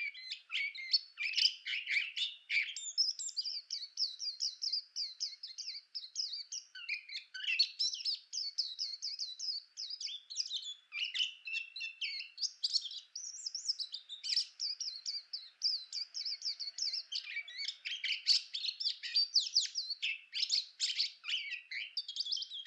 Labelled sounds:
Swinhoe's White-eye (Zosterops simplex)